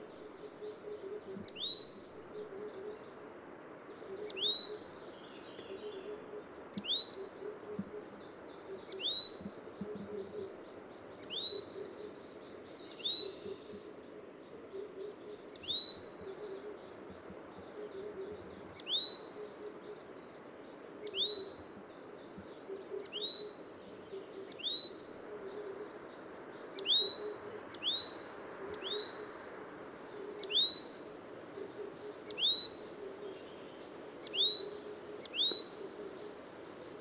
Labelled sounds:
Yellow-bellied Tit (Pardaliparus venustulus)
- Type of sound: song
- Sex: male
- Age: adult
- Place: Wu Ling Shan, Cheng De Shi, Hebei Province, China
- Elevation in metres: 700
- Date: 2005-06-01 09:30